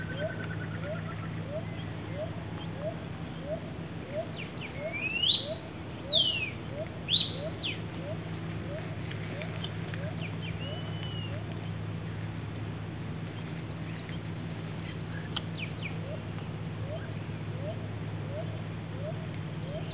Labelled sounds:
Pale-bellied Mourner (Rhytipterna immunda)
- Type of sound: song
- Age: adult
- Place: Sabanitas, Inirida, Guainia, Colombia
- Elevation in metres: 90
- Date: 2022-12-14 06:30